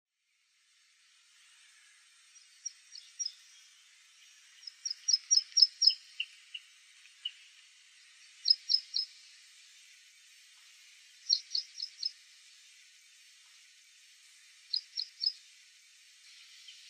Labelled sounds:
Plain Prinia (Prinia inornata)
- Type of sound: song
- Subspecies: extensicauda
- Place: Cape Nanhui, China
- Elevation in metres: 0
- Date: 2019-08-07 10:30